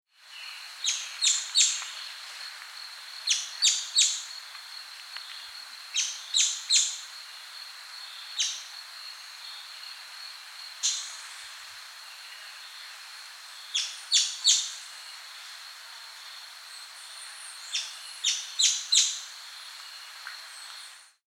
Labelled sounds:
Streak-capped Treehunter (Thripadectes virgaticeps)
- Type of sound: song
- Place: Bosque Bremen, Quindio, Colombia
- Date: 2010-01-03 10:00